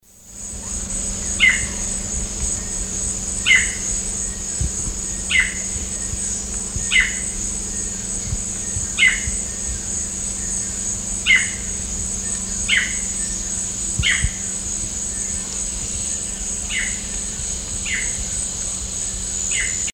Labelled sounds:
White-shouldered Antbird (Percnostola melanoceps)
- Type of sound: call
- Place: Orellana: 'Maxus' road km 37 (27 km SSE Pompeya), Ecuador
- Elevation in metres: 250
- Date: 1994-11-13